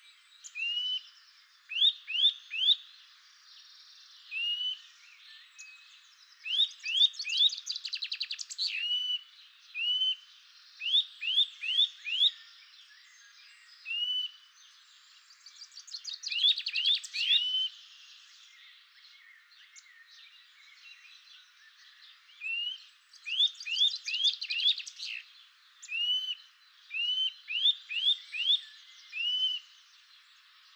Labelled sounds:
Eurasian Nuthatch (Sitta europaea)
- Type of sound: call, song
- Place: Feuguerolles-Bully (Feuguerolles bourg), Calvados, Normandie, France
- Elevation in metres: 60
- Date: 2024-04-11 16:22